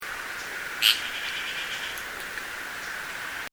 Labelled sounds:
Masked Tityra (Tityra semifasciata)
- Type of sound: call
- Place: Mexico Quintana Roo, Mexico
- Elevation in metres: 10
- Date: 2012-12-24 08:00